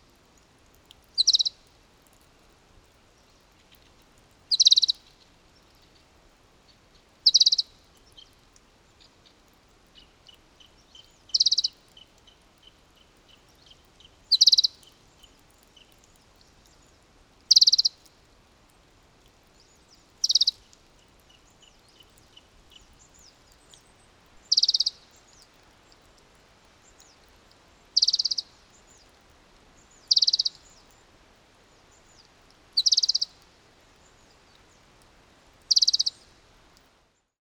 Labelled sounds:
Ultramarine Flycatcher (Ficedula superciliaris)
- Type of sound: song